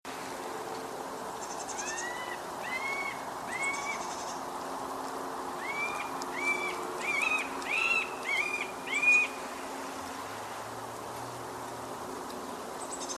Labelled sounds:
Middle Spotted Woodpecker (Dendrocoptes medius)
- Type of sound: flight call
- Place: Heiligenberg (Heidelberg), Karlsruhe, Baden-Württemberg, Germany
- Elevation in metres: 350
- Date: 2019-02-25 12:58